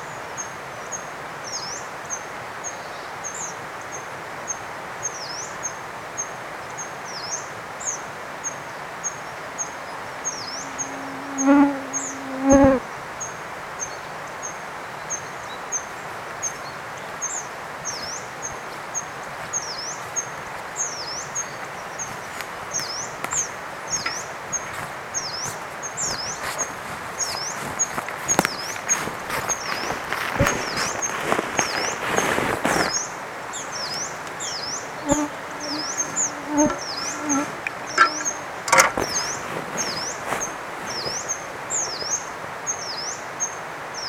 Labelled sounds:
Olive-backed Pipit (Anthus hodgsoni)
- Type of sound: alarm call